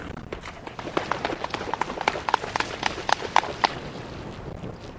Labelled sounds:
Mute Swan (Cygnus olor)
- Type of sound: wing beats take off
- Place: Cosqueville, Manche, Normandie, France
- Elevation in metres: 0
- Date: 2018-11-12 16:00